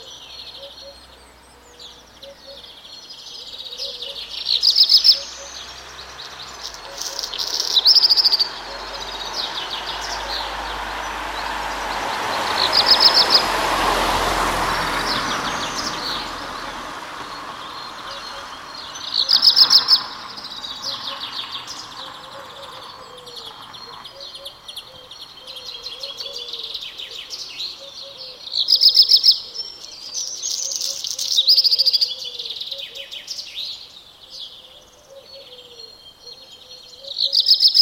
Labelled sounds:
Black Redstart (Phoenicurus ochruros)
- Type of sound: song